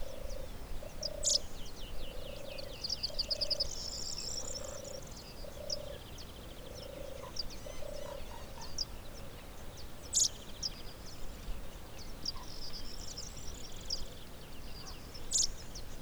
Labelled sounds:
Corn Bunting (Emberiza calandra)
- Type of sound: begging call